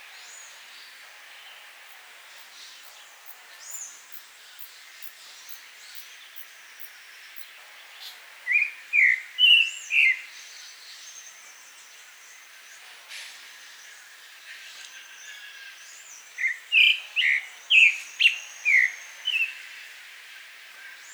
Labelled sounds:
Creamy-bellied Thrush (Turdus amaurochalinus)
- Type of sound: song